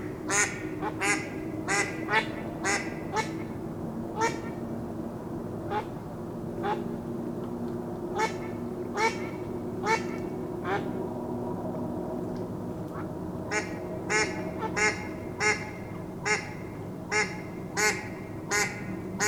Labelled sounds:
Mallard (Anas platyrhynchos)
- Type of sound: call